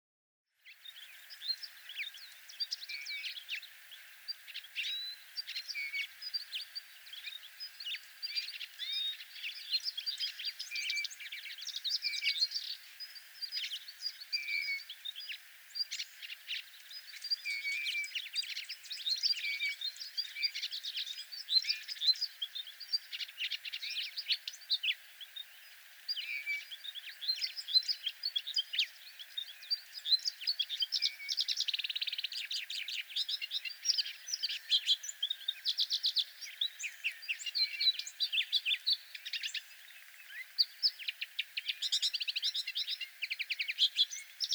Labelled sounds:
Lawrence's Goldfinch (Spinus lawrencei)
- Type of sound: call, song
- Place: Bird and Butterfly Garden, Tijuana River Valley Regional Park, San Diego Co, California, United States
- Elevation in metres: 10
- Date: 2012-03-11 14:04